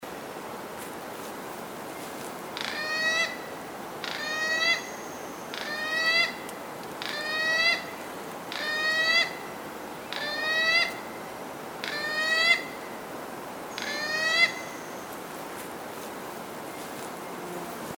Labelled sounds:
Black-billed Mountain Toucan (Andigena nigrirostris)
- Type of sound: call
- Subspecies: spilorhynchus
- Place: Camino a las Torres - La Ruidosa, Colombia
- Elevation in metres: 2200
- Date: 2021-01-18 11:30